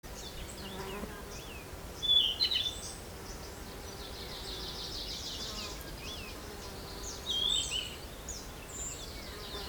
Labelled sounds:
Yellow-rumped Flycatcher (Ficedula zanthopygia)
- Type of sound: song
- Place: Khasanskiy rayon, Primorskiy kray, Russian Federation
- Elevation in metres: 130
- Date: 2016-05-13 10:00